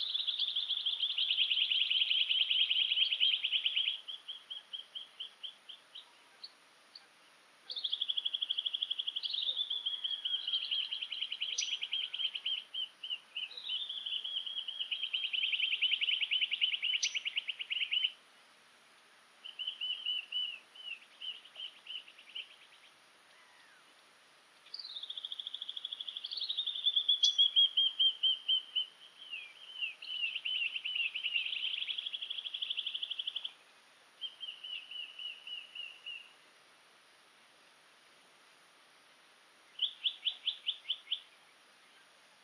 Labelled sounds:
Western Rock Nuthatch (Sitta neumayer)